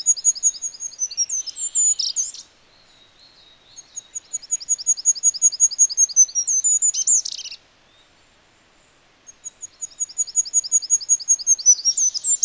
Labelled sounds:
Goldcrest (Regulus regulus)
- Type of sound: song